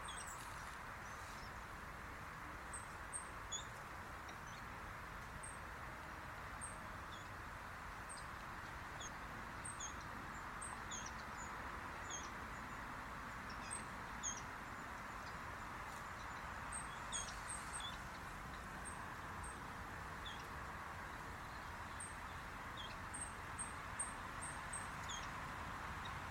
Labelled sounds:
Eurasian Blackcap (Sylvia atricapilla)
- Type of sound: call